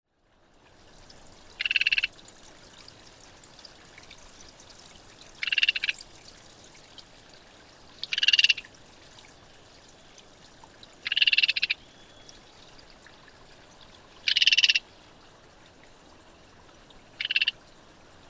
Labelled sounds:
Golden Bush Robin (Tarsiger chrysaeus)
- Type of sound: call
- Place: Pothibasa, Uttarakhand, India
- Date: 2019-04-19 15:58